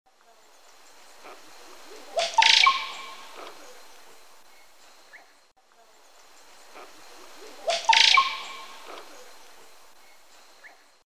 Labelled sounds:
Russet-backed Oropendola (Psarocolius angustifrons)
- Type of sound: song
- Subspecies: atrocastaneus
- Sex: male
- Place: Pichincha: Tandayapa ridge 3 km SSW Tandayapa, Ecuador
- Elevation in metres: 2200
- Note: Moore et al. 2013: Bird Sounds of Ecuador DVD. At colony. Looped once